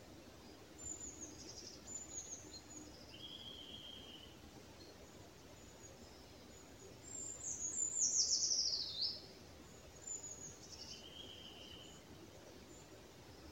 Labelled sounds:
Eurasian Treecreeper (Certhia familiaris)
- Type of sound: song